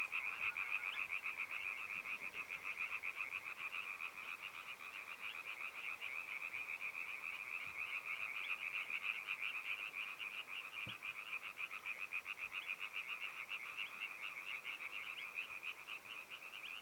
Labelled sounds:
Spotted Crake (Porzana porzana)
- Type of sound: song
- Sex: male
- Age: adult
- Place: Forest-Montiers, Somme, Hauts-de-France, France
- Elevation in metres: 20
- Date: 2020-05-06 22:15
- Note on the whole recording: Unclear localisation for conservation purpose. Ask me if needed